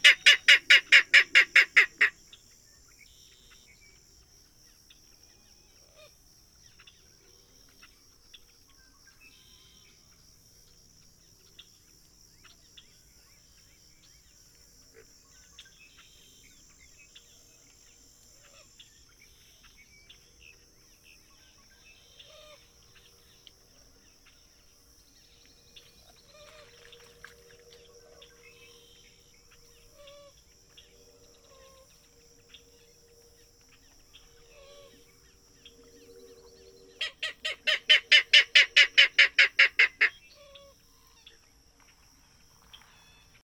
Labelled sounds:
King Rail (Rallus elegans)
- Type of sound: call